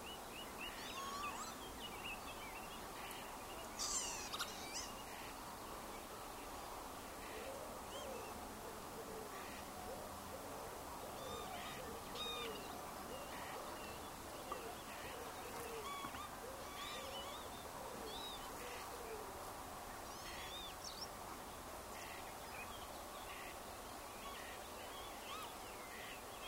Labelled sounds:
Northern Lapwing (Vanellus vanellus)
- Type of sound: call